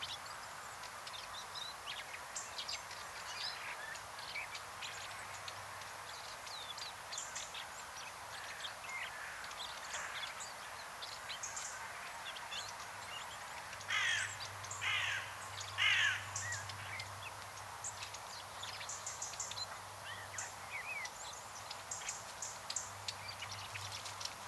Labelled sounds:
Common Blackbird (Turdus merula)
- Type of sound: subsong